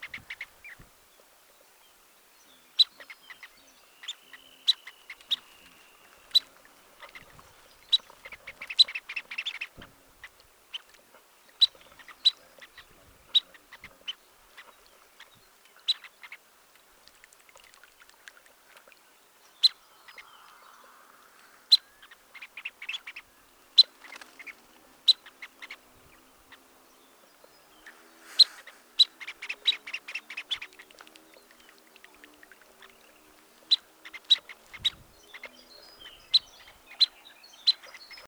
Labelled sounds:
Red Phalarope (Phalaropus fulicarius)
- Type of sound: call